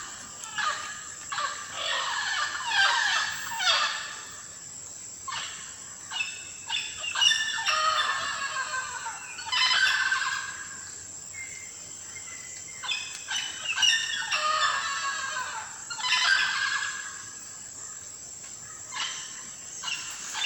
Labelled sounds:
Southern Mealy Amazon (Amazona farinosa)
- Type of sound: song
- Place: Pipeline Road, Soberania National Park, Panama
- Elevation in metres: 70
- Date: 2020-08-06 07:25